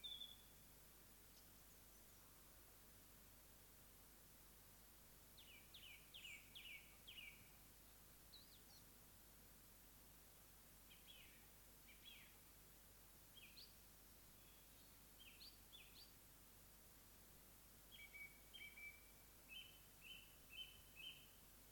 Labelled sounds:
Song Thrush (Turdus philomelos)
- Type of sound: song